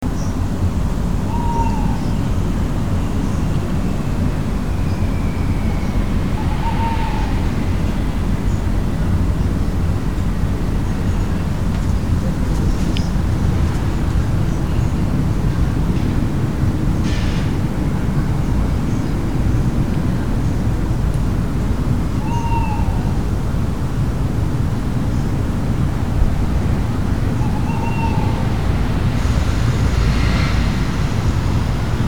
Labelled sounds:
Tawny Owl (Strix aluco)
- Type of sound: song
- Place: Kensington, London, United Kingdom
- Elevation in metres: 50
- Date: 2009-08-23 10:55